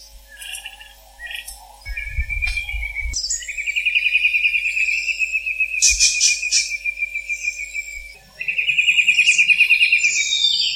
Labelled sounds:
Large Woodshrike (Tephrodornis virgatus)
- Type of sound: song
- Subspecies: hainanus
- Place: Nam Kading, Laos
- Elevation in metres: 500
- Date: 2015-02-02 09:30